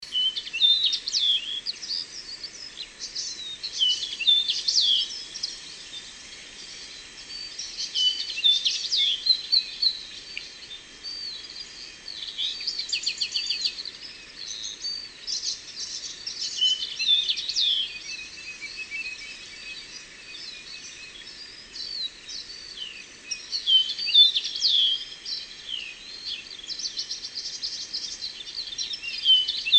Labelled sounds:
Common Linnet (Linaria cannabina)
- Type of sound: song
- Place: Mörbylånga Municipality, Kalmar län, Sweden
- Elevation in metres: 0
- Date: 2019-06-09 03:30